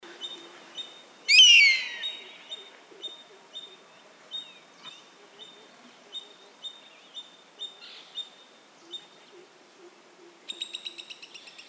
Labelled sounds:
Crested Honey Buzzard (Pernis ptilorhynchus)
- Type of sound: call
- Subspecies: ruficollis
- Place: Melghat Tiger Reserve, Maharashtra, India
- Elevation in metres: 650
- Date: 2014-01-24 10:38